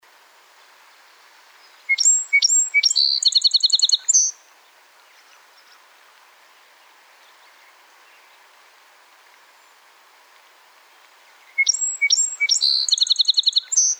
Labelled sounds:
Song Sparrow (Melospiza melodia)
- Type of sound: song
- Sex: male
- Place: Godmanchester, Le Haut-Saint-Laurent, Québec, Canada
- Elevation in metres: 100
- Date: 2016-06-19 06:10
- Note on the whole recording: Habitat: shrubland, mature deciduous forest, field